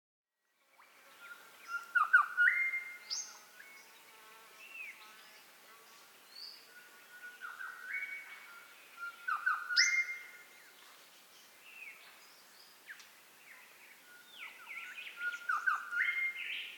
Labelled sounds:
Grey Shrikethrush (Colluricincla harmonica)
- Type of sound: song
- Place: Barren Grounds, New South Wales, Australia
- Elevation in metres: 600
- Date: 2012-10-16 06:30